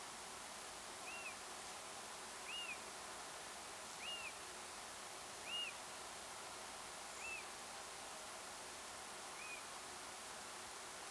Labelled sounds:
Little Owl (Athene noctua)
- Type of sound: call, song
- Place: Villepreux, Yvelines, Île-de-France, France
- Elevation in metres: 80
- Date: 2020-03-19 00:00